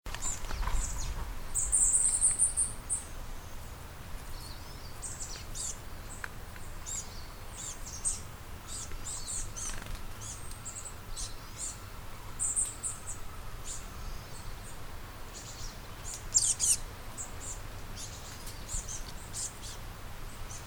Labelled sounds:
Chestnut-backed Chickadee (Poecile rufescens)
- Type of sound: call
- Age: adult, nestling
- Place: Rocky Point Bird Observatory, Metchosin, Vancouver Island, BC, Canada
- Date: 2012-08-06 11:50
- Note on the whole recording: adults and juveniles Recorded on a Marantz PMD661 recorder using a Sennheiser ME66 microphone